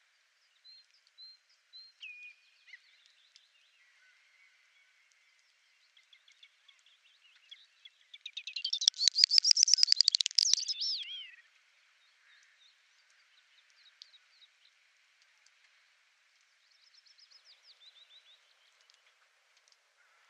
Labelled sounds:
Great Snipe (Gallinago media)